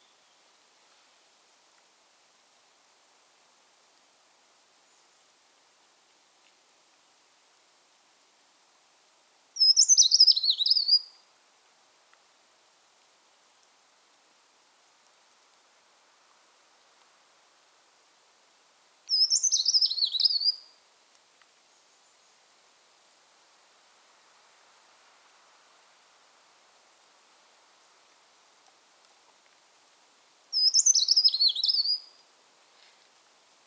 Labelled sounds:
Scaly-breasted Cupwing (Pnoepyga albiventer)
- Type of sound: song